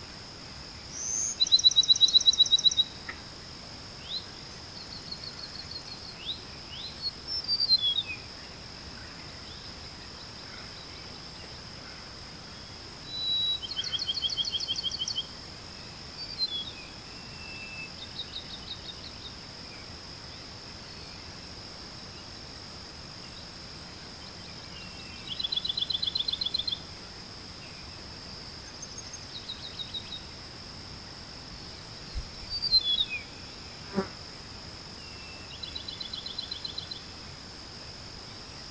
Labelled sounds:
Bachman's Sparrow (Peucaea aestivalis)
- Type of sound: song